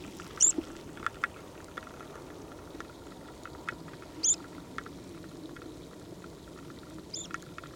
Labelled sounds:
European Rock Pipit (Anthus petrosus)
- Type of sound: flight call
- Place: Roz-sur-Couesnon, Ille-et-Vilaine, Bretagne, France
- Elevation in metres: 0
- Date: 2022-03-01 17:30